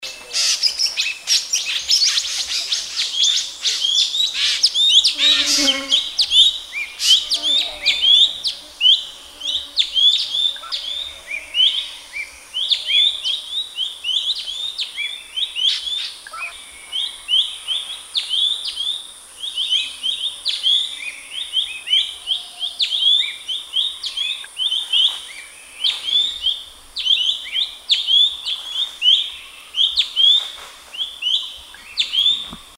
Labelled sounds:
Ashy Drongo (Dicrurus leucophaeus)
- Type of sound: call, song
- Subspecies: bondi
- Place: Kaeng Krachan National Park, KM 26-29, Phetchaburi, Thailand
- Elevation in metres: 750
- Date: 2012-01-25
- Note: Several birds flushed from a set of large trees and circled round the canopy